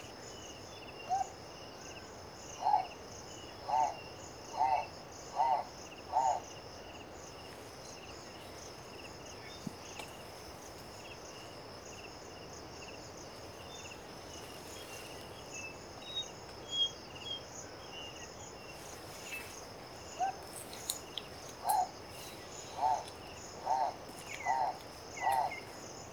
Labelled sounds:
Schalow's Turaco (Tauraco schalowi)
- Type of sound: song